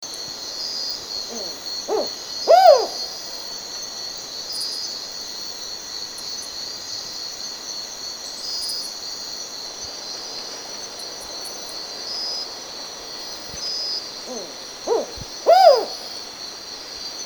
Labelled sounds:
Black-and-white Owl (Strix nigrolineata)
- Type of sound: song
- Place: Arenal Observatory Lodge, Fortuna, Costa Rica
- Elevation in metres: 260
- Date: 2013-02-07 21:00